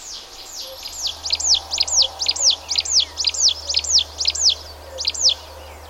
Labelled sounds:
Chinese Leaf Warbler (Phylloscopus yunnanensis)
- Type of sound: song
- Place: Baxi Forest, Sichuan Sheng, China
- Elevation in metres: 3000
- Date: 2015-06-01 09:30